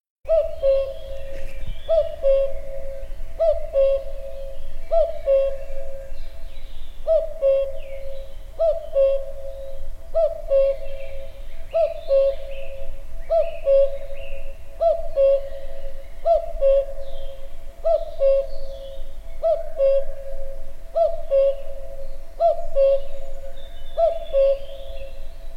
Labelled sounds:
Common Cuckoo (Cuculus canorus)
- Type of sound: song
- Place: Biebrza Marshes, Poland
- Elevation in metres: 110
- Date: 2018-04-28 20:20